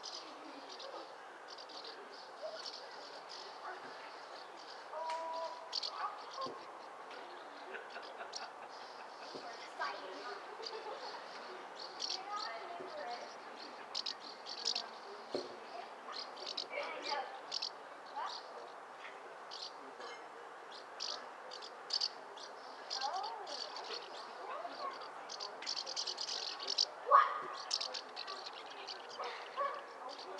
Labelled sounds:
Common House Martin (Delichon urbicum)
- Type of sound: flight call